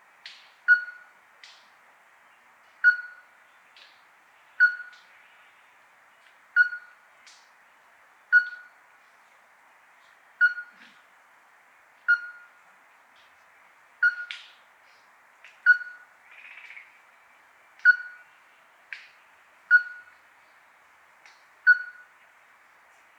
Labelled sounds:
Ruddy-breasted Crake (Zapornia fusca)